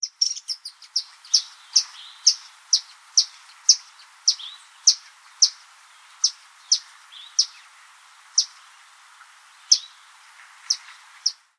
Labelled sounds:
Malachite Kingfisher (Corythornis cristatus)
- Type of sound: call
- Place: Port Alfred, Eastern Cape, South Africa
- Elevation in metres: 0
- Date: 2017-05-13 16:10
- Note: Bird calling from vegetation alongside pond